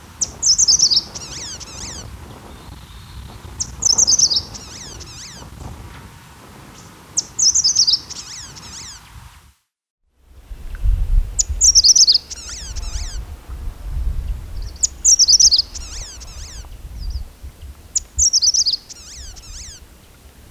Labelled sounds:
Grey-sided Bush Warbler (Cettia brunnifrons)
- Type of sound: song